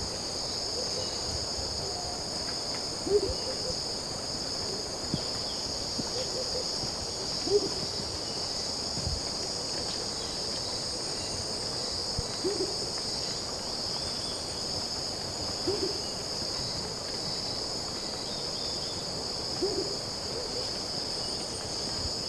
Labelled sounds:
Rufous Motmot (Baryphthengus martii)
- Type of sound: song